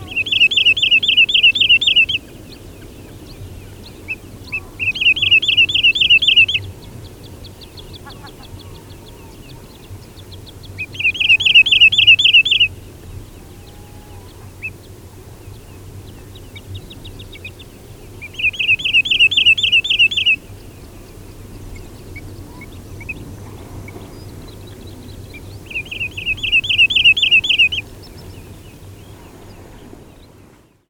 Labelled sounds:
Wood Sandpiper (Tringa glareola)
- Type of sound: song